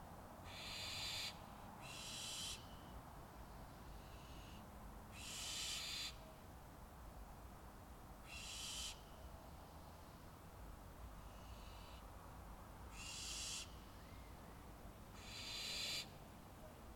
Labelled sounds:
Western Barn Owl (Tyto alba)